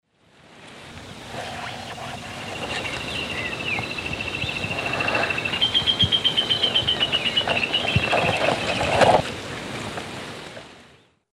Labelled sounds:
Russet-crowned Crake (Rufirallus viridis)
- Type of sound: song
- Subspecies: brunnescens
- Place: Zamora-Chinchipe: Zumba area, Ecuador
- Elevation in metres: 900